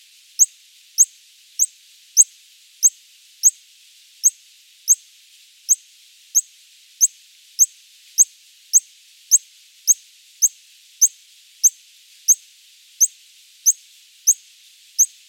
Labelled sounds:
Rufous-gaped Hillstar (Urochroa bougueri)
- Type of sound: call
- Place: PNN Tatamá - Cerro Montezuma, Colombia
- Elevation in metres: 2000
- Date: 2017-01-15 10:00